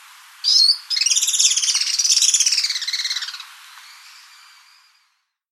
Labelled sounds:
White-banded Tyrannulet (Mecocerculus stictopterus)
- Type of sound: song
- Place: Cajanuma, Podocarpus NP, Ecuador
- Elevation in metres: 2500
- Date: 2014-12-15 08:30